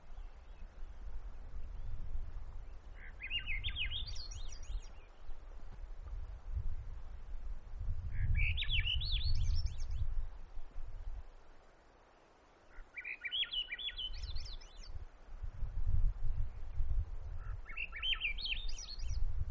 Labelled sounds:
Swainson's Thrush (Catharus ustulatus)
- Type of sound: song